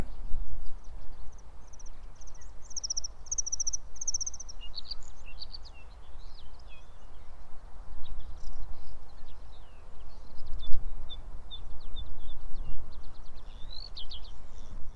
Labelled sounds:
Bluethroat (Luscinia svecica)
- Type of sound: song
- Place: Noyelles-sur-Mer, Somme, Nord-Pas-de-Calais Picardie, France
- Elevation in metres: 0
- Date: 2022-06-04 10:30